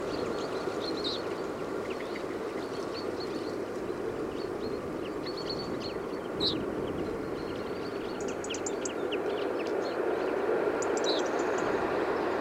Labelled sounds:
Common Reed Bunting (Emberiza schoeniclus)
- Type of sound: flight call
- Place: Carolles, Manche, Normandie, France
- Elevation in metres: 40
- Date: 2021-11-03 08:30